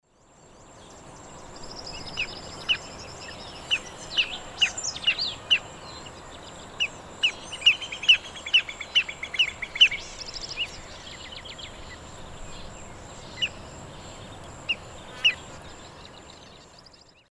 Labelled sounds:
Lesser Yellowlegs (Tringa flavipes)
- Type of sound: call
- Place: Manabí: Pedernales, Ecuador
- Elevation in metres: 30
- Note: Moore et al. 2013: Bird Sounds of Ecuador DVD From ground